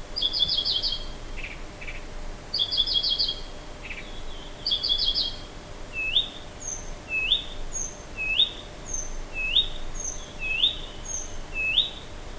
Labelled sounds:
Blyth's Reed Warbler (Acrocephalus dumetorum)
- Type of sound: song